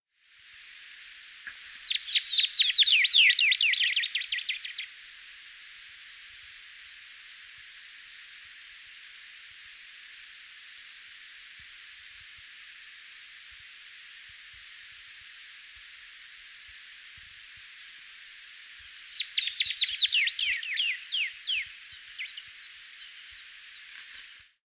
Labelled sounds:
Slaty Brushfinch (Atlapetes schistaceus)
- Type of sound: call
- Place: Bosque Unchog, Huánuco, Peru
- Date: 2008-07-29 07:00
- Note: ID certainty 100%. (Archiv. tape 533 side A track 98 seq. A)